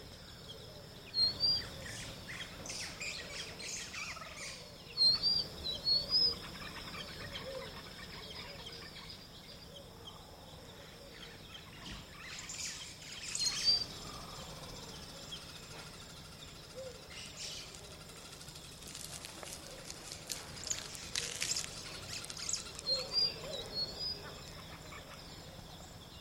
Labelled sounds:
Black-cheeked Waxbill (Brunhilda charmosyna)
- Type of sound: song
- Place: Buffalo Springs and Samburu Reserves, Isiolo, Kenya
- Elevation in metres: 850
- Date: 2015-04-05 07:00